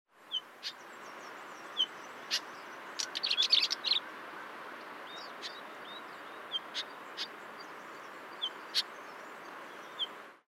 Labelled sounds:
Familiar Chat (Oenanthe familiaris)
- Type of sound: call, song
- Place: Rooi Els, Western Cape, South Africa
- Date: 2017-09-26 07:00